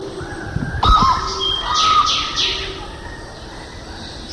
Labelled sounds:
Channel-billed Cuckoo (Scythrops novaehollandiae)
- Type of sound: song
- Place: Waropen Atas, Papua, Indonesia
- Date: 2007-05-01 16:52